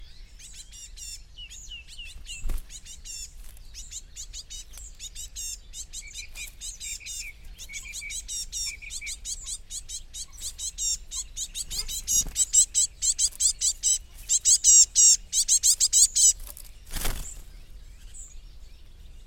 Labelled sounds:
Great Tit (Parus major)
- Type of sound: call
- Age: juvenile
- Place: Jakubovské rybníky, Slovakia
- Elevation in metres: 147
- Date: 2012-06-06 11:02
- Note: calls of 6 juveniles, after flew from the nest